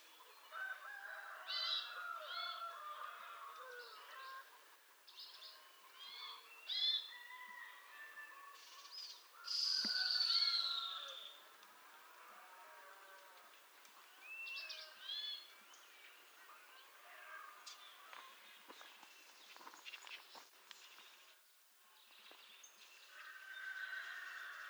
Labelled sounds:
White-striped Woodcreeper (Lepidocolaptes leucogaster)
- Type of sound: song